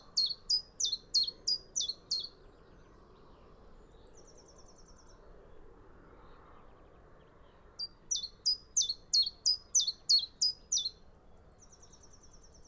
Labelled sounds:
Common Chiffchaff (Phylloscopus collybita)
- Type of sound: song